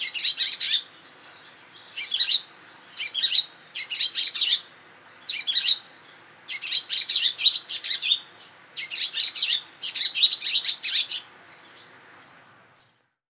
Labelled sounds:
Barn Swallow (Hirundo rustica)
- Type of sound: dawn song